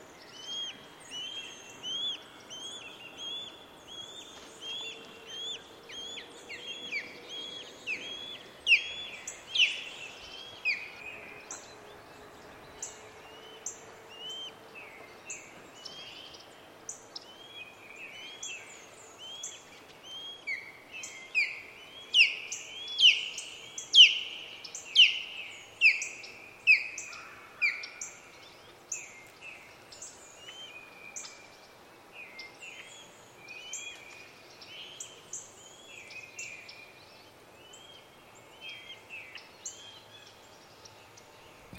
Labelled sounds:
Western Osprey (Pandion haliaetus)
- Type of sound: call